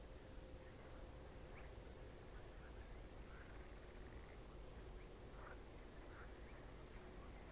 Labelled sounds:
Spotted Crake (Porzana porzana)
- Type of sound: flight call
- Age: adult
- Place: Arrondissement d'Abbeville (near Noyelles-sur-Mer), Somme, Hauts-de-France, France
- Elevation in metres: 10
- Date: 2021-06-23 23:34